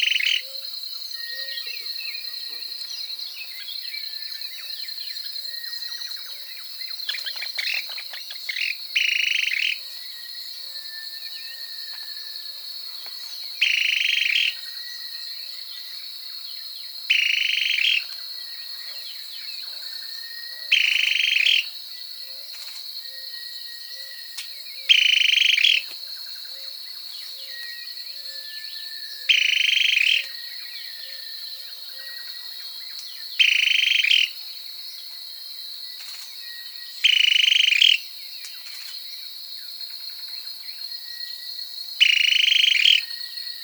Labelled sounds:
Yellow Tyrannulet (Capsiempis flaveola)